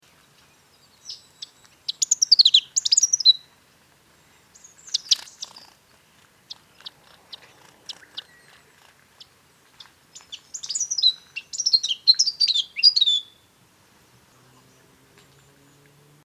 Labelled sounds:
Yellow-rumped Thornbill (Acanthiza chrysorrhoa)
- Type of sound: song
- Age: adult
- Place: Bakers Beach, Tasmania, Australia
- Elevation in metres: 10
- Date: 2020-07-29 10:00